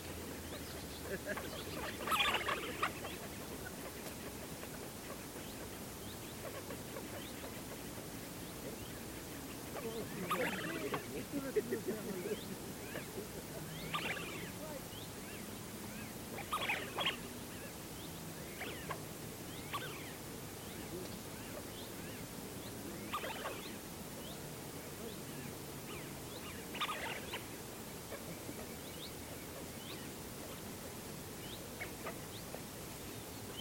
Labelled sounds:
Tufted Duck (Aythya fuligula)
- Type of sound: song